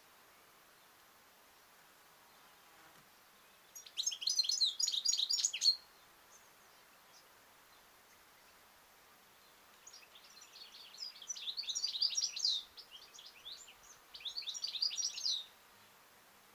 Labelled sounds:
European Goldfinch (Carduelis carduelis)